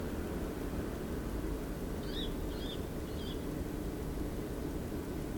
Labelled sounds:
Water Rail (Rallus aquaticus)
- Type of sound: nocturnal flight call
- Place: Uppsala, Uppsala, Uppsala län, Sweden
- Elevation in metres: 30
- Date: 2022-08-10 02:13
- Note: Nocmig in suburban Uppsala with Telinga parabolic and Zoom F2. Unedited. Sounds a bit like Water rail but I am unsure